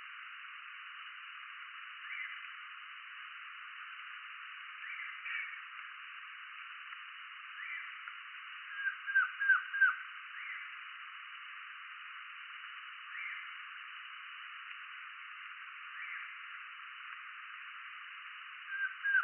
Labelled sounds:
Masked Trogon (Trogon personatus)
- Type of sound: call